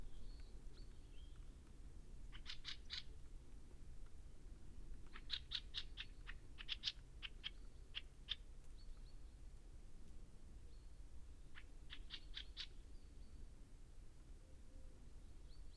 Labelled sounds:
Fieldfare (Turdus pilaris)
- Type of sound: call
- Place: Ryedale District (near Helperthorpe), North Yorkshire, England, United Kingdom
- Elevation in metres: 80
- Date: 2017-02-05 07:42